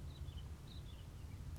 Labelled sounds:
Kalahari Scrub Robin (Cercotrichas paena)
- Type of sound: song
- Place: Westonaria Local Municipality (near Westonaria), West Rand District Municipality, Gauteng, South Africa
- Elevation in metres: 1600
- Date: 2023-10-24 09:55